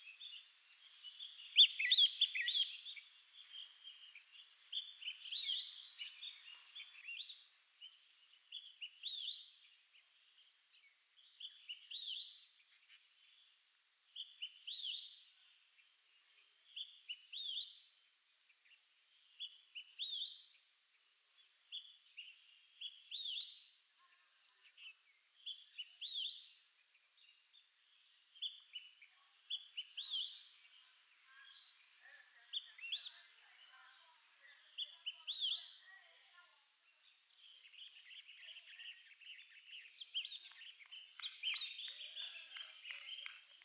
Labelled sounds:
Collared Finchbill (Spizixos semitorques)
- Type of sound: song